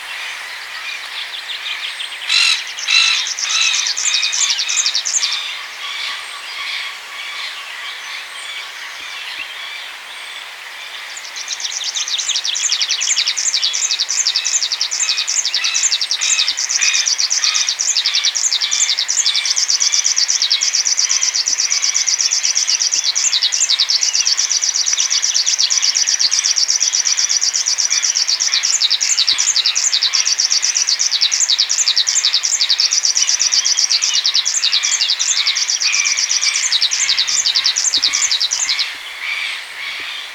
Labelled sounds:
River Warbler (Locustella fluviatilis)
- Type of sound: aberrant, song
- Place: Het Twiske, Oostzaan, Noord-Holland, Netherlands
- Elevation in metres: 0
- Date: 2004-06-04 11:00
- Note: Song variant. Same bird as XC651890. Some low frequency filtering